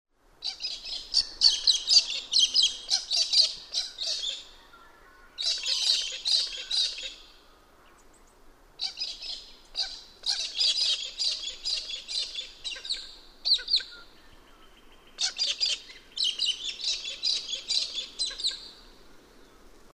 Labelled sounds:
Galah (Eolophus roseicapilla)
- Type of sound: call
- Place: Tooborac State Forest, Victoria, Australia
- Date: 2023-10-15 09:00